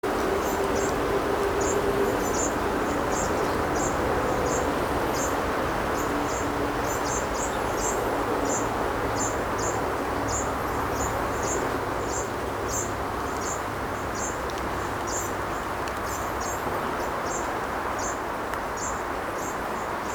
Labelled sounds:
Greenish Warbler (Phylloscopus trochiloides)
- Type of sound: begging call
- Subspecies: viridanus
- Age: juvenile
- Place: Cheboksary, Gorod Cheboksary, Chuvashia, Russian Federation
- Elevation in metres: 160
- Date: 2023-07-06 12:00
- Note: flying short tail